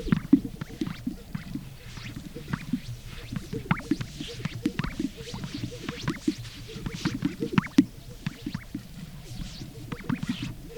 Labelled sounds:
Sage Grouse (Centrocercus urophasianus)
- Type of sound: song